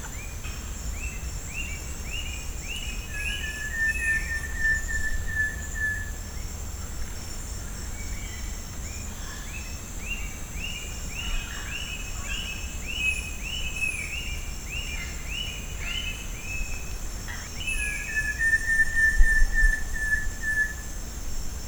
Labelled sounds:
Streak-chested Antpitta (Hylopezus perspicillatus)
- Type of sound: song